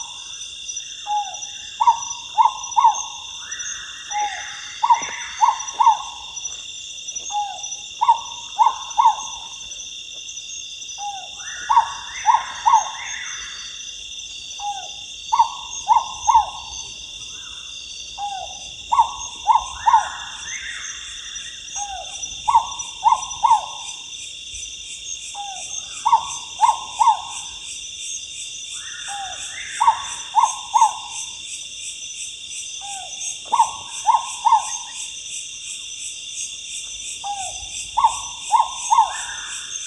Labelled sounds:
Luzon Hawk-Owl (Ninox philippensis)
- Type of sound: call